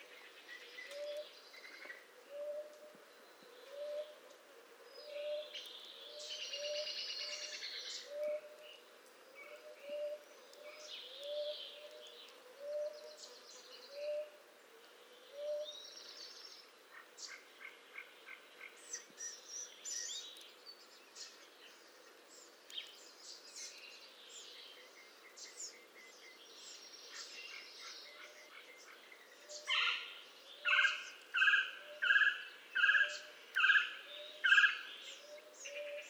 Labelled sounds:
Common Ground Dove (Columbina passerina)
- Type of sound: song